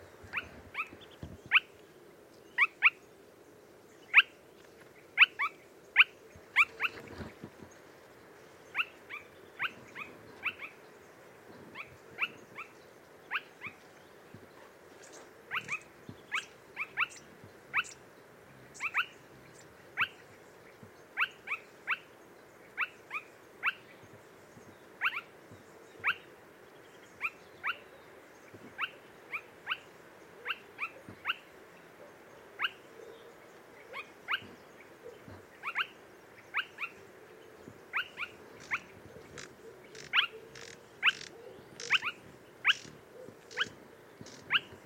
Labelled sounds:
Blackish Tapaculo (Scytalopus latrans)
- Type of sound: song
- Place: Bosque Protector El Tundo, Sozoranga, Loja, Ecuador
- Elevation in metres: 1500
- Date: 2015-07-13 09:00